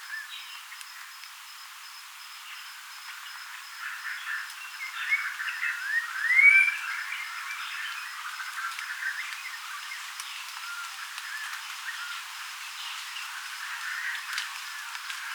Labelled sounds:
Tanzanian Illadopsis (Illadopsis distans)
- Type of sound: song